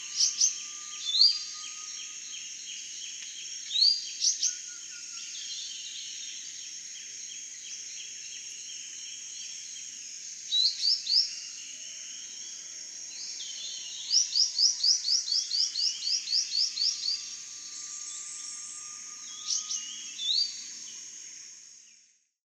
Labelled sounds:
Olive-backed Sunbird (Cinnyris jugularis)
- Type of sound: song